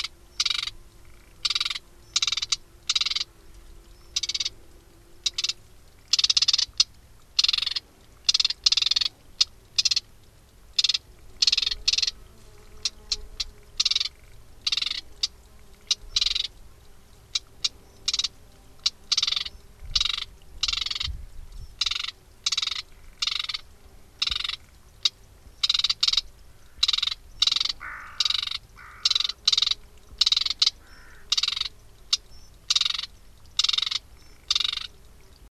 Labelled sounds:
Sedge Warbler (Acrocephalus schoenobaenus)
- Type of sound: alarm call